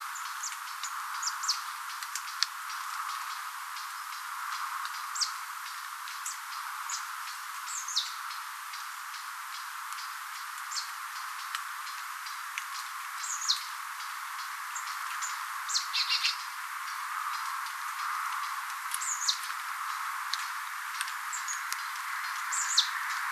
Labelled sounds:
Marsh Tit (Poecile palustris)
- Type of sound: call
- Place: Siebentischwald, Augsburg, Bavarian Swabia, Bavaria, Germany
- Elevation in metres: 500
- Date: 2014-09-17 10:30